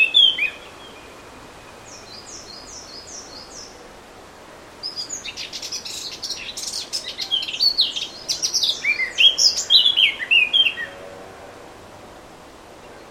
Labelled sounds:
Eurasian Blackcap (Sylvia atricapilla)
- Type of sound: song